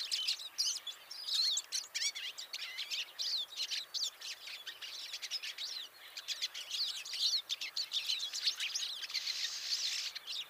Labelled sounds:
Pine Siskin (Spinus pinus)